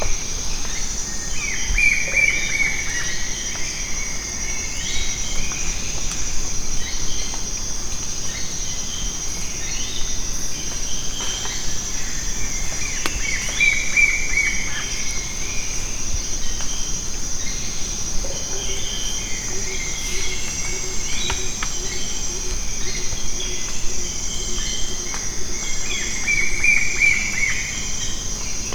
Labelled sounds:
Cream-colored Woodpecker (Celeus flavus)
- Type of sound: song
- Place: Peru Manu Wildlife Centre, Madre de Dios, Peru
- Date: 2006-06-08 06:14